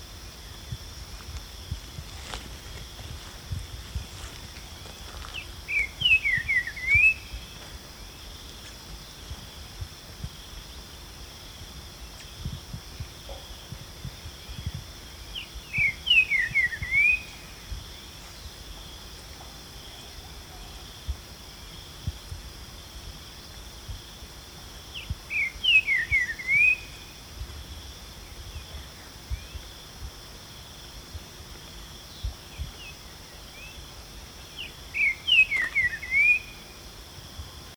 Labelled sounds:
Streaked Saltator (Saltator striatipectus)
- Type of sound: song